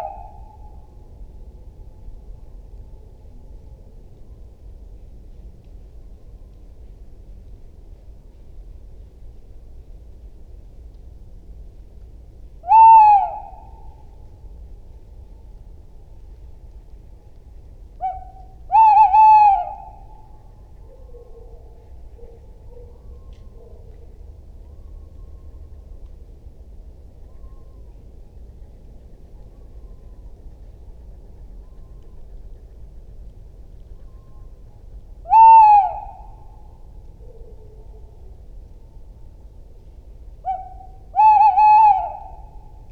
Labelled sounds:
Tawny Owl (Strix aluco)
- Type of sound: song